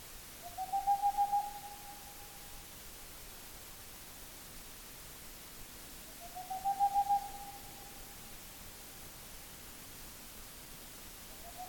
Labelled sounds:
Boreal Owl (Aegolius funereus)
- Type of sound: song